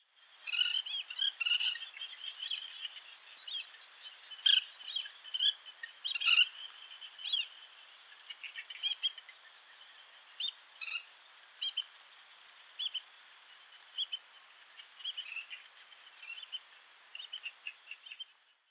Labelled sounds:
Oriental Pratincole (Glareola maldivarum)
- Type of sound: flight call
- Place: Pha Pong, Bolikhamsai, Laos
- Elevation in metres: 150
- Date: 2023-09-03 18:30
- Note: A few birds calling while flying over